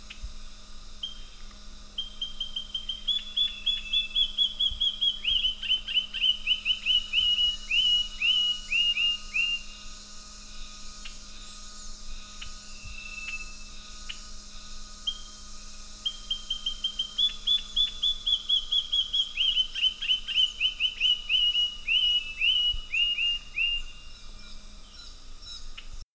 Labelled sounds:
Buru Golden Bulbul (Hypsipetes mysticalis)
- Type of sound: song
- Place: Wamlana Logging Road, Buru, Indonesia
- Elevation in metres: 950
- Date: 2015-11-12 05:30